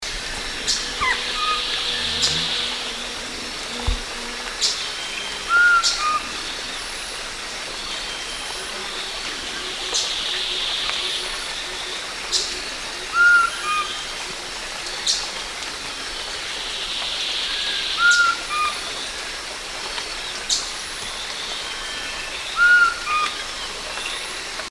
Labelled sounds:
Large-headed Flatbill (Ramphotrigon megacephalum)
- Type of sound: call, song
- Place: Bella Flor, Nicolas Suarez, Pando Department, Bolivia
- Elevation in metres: 220
- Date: 2019-08-29 07:01